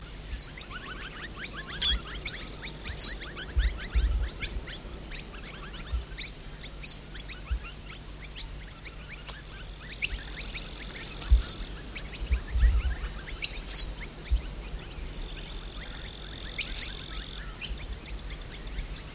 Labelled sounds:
Red-rumped Parrot (Psephotus haematonotus)
- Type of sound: call
- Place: 30 km N of Deniliquin, NSW, Australia
- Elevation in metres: 30
- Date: 2000-01-02
- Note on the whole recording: Previously published on AVoCet as AV5544. Certainty: 100%. ID determined by: not specifically indicated; recordist normally sees birds recorded and indicates if any question; matches cut in FGAB. GPS: GeoHack. the quiet seet call is made by Red-rumped Parrot